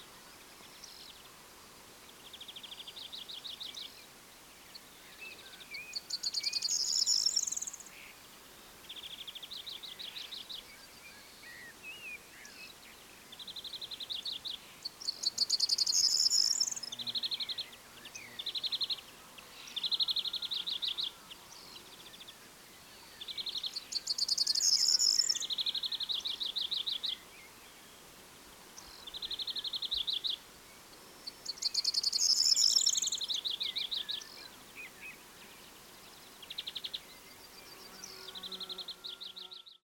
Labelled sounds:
Corn Bunting (Emberiza calandra)
- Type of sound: song